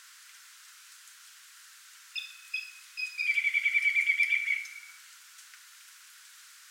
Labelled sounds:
Little Grebe (Tachybaptus ruficollis)
- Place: tuin Guus, Laplacestraat Amsterdam, Netherlands
- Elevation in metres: 0
- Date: 2021-05-18 23:54
- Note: Recorded with two Primo 172 mics in an urban garden in Amsterdam-Watergraafsmeer (east part of the city), surrounded by houses of 10 meters high. The garden itself is at 5 meter below sea level ... slightly filtered